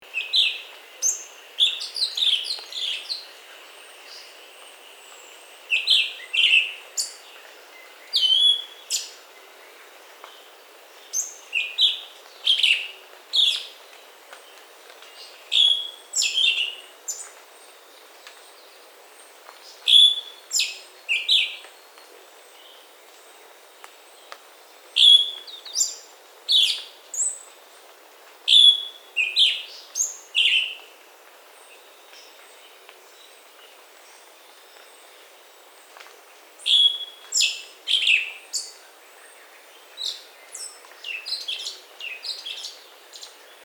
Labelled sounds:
Yellow-legged Thrush (Turdus flavipes)
- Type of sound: song
- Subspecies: venezuelensis
- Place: RNA Hormiguero de Torcoroma, Ocaña, Norte de Santander, Colombia
- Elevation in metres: 1600
- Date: 2008-08-03 06:30